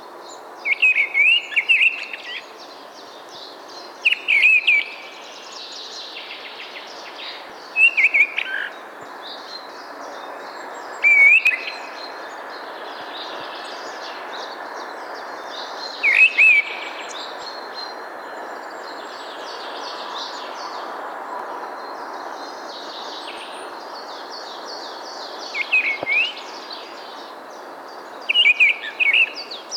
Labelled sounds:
Mistle Thrush (Turdus viscivorus)
- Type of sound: song